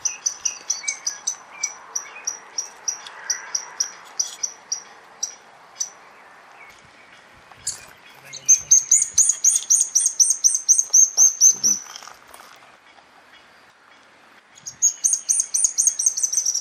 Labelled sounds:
Grey-headed Spinetail (Cranioleuca semicinerea)
- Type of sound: alarm call, song
- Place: Geossítio ponte de pedra, Nova Olinda, Ceará, Brazil
- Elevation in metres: 800
- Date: 2019-01-07 11:39